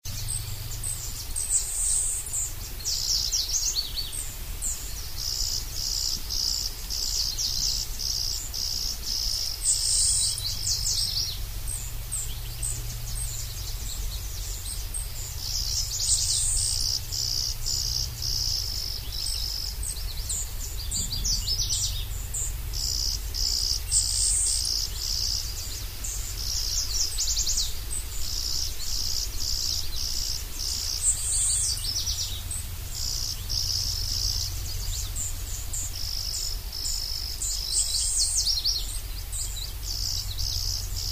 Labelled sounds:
Clay-colored Sparrow (Spizella pallida)
- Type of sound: song
- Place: Invermay No. 305 (near Invermay), Division No. 9, Saskatchewan, Canada
- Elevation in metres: 550
- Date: 2013-06-16 04:00